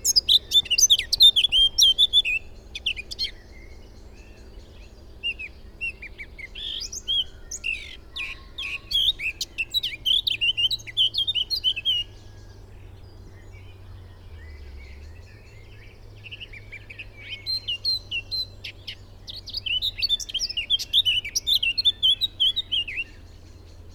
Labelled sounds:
Eurasian Blackcap (Sylvia atricapilla)
- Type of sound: song